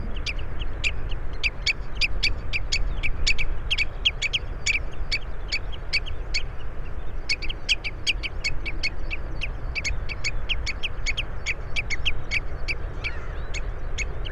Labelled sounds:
Common Redshank (Tringa totanus)
- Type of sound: alarm call
- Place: Tory Island, County Donegal, County Donegal, Ireland
- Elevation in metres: 10
- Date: 2021-06-05 13:00